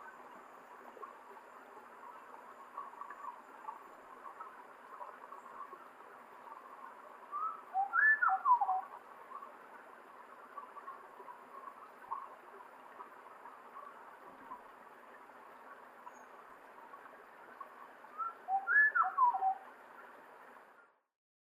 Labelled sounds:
Black-bellied Wren (Pheugopedius fasciatoventris)
- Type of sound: song